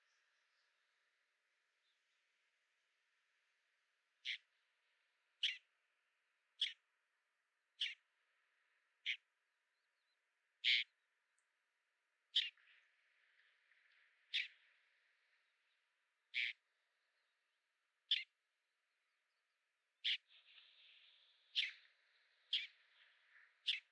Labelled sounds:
Woodchat Shrike (Lanius senator)
- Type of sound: song
- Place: Leucate, Aude, Languedoc-Roussillon, France
- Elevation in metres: 40
- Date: 2021-05-12 07:00